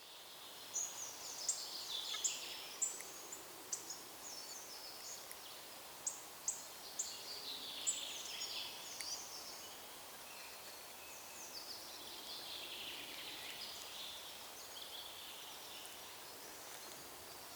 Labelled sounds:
Hawfinch (Coccothraustes coccothraustes)
- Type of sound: call, song
- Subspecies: coccothraustes
- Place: Bois de Treulaz, Aire-la-Ville, Genève, Switzerland
- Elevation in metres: 420
- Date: 2014-02-12 09:00
- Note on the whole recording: Probably a pair, calling/singing